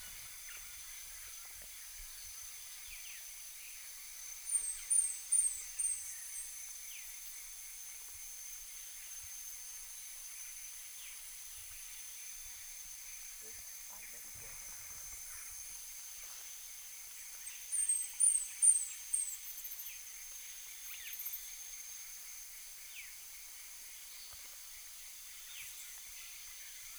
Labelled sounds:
Grauer's Broadbill (Pseudocalyptomena graueri)